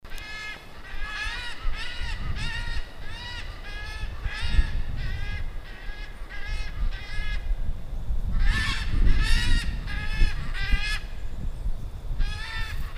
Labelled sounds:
Military Macaw (Ara militaris)
- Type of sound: flight call
- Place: Arauca, Tame, Vda. Sabanas de la Vieja, Predio El Oso, Colombia
- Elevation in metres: 768
- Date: 2013-03-19 13:00
- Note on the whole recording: Eleven individuals, subdivided on 2 or 3 individuals. Just 3 minutes before were flew 15 individuals more in the same directions (south-north), (N 06°22.792'; W 71°54.522; 718m). They crossed open areas between evergreen (Andean lower montane forest) big patches, and flew over the canopy of semi-deciduous forest. More or less 30 m between recorder and birds